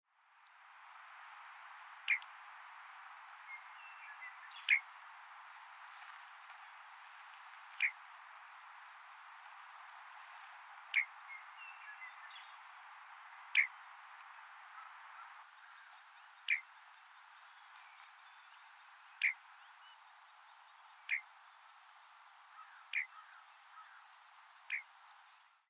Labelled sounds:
Western Meadowlark (Sturnella neglecta)
- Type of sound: call
- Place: Revelstoke, Columbia-Shuswap, British Columbia, Canada
- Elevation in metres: 440
- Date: 2016-06-01 09:30